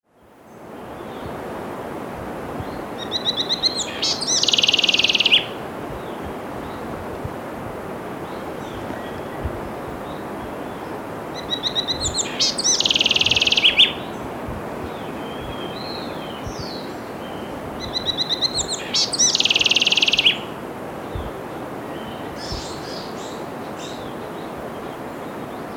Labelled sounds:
House Wren (Troglodytes aedon)
- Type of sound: song
- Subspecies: albicans
- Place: Carchi: Chilma, Ecuador
- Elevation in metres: 2165
- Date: 2002-03-09 07:30